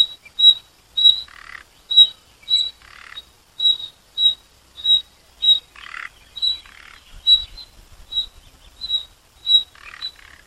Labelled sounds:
Common Nightingale (Luscinia megarhynchos)
- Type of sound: call